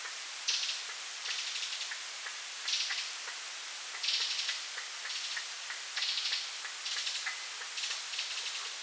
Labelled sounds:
Evergreen Forest Warbler (Bradypterus lopezi)
- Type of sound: call
- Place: Dibililo camp, Mafwemiro forest, Mpwapwa, Dodoma Region, Tanzania
- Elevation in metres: 1972
- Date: 2019-06-07 10:07